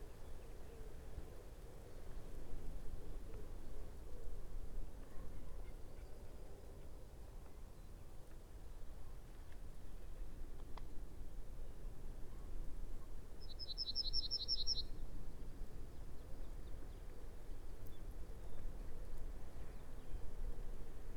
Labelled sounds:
Yellowhammer (Emberiza citrinella)